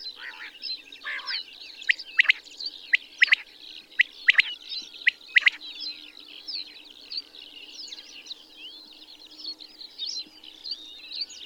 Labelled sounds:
Common Quail (Coturnix coturnix)
- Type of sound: song